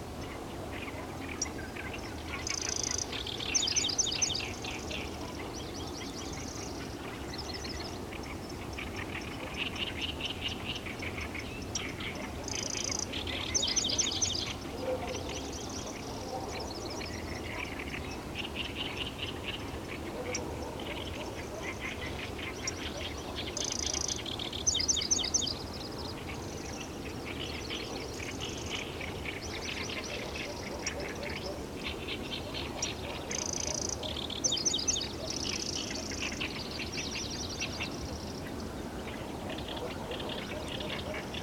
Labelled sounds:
Pallas's Grasshopper Warbler (Helopsaltes certhiola)
- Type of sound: song